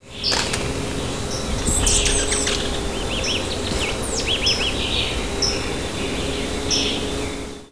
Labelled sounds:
Grey-headed Tanager (Eucometis penicillata)
- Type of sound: song
- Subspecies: albicollis
- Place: Mata do vira-folha, Ipeúna, São Paulo, Brazil
- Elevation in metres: 650
- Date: 2019-09-15 07:21